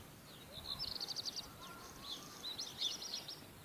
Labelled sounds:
Common Redstart (Phoenicurus phoenicurus)
- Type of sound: aberrant, song
- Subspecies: hybrid
- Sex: male
- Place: Wenslingen, Sissach, Basel-Landschaft, Switzerland
- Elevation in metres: 550
- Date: 2015-04-16 09:00